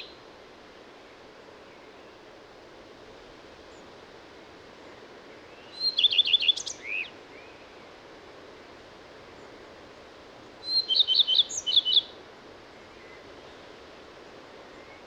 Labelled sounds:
Common Redstart (Phoenicurus phoenicurus)
- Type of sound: song